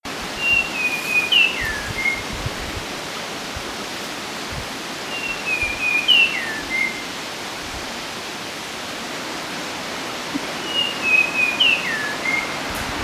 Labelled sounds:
Orange Ground Thrush (Geokichla gurneyi)
- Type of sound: song
- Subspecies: gurneyi
- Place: Amahlathi Local Municipality (near Stutterheim), Amatole, Eastern Cape, South Africa
- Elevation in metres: 950
- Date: 2015-06-28 10:00
- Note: Song given from canopy of indigenous forest in response to playback. The habitat was a steep incised valley near a small waterfall. Weather incredibly windy on the day